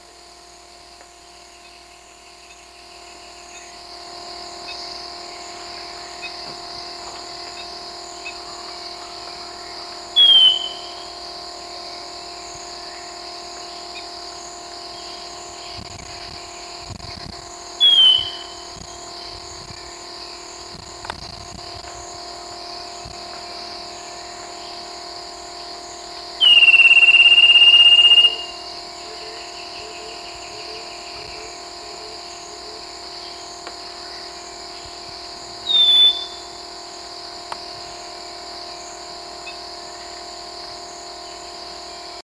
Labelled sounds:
Wing-banded Wren (Microcerculus bambla)
- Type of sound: song